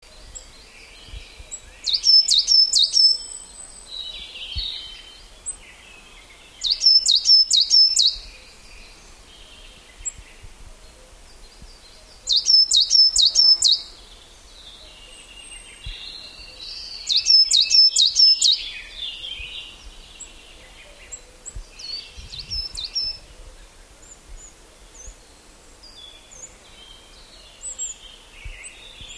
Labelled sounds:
Coal Tit (Periparus ater)
- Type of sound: call, song
- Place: Piedimonte Matese, Province of Caserta, Campania, Italy
- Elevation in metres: 1400
- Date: 2013-05-05 07:00
- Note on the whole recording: Songs and calls from a bird in the vicinity of an active nest